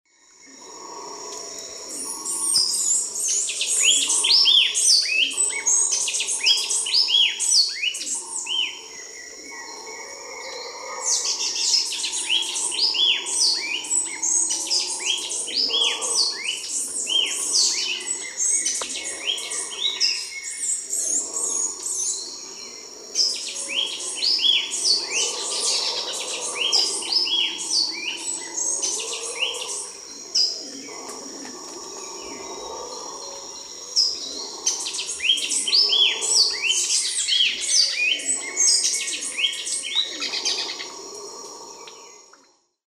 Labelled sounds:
Grey-headed Tanager (Eucometis penicillata)
- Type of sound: call, song
- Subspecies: penicillata
- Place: Sucumbíos: 'La Selva Jungle Lodge', n bank Río Napo, Ecuador
- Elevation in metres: 220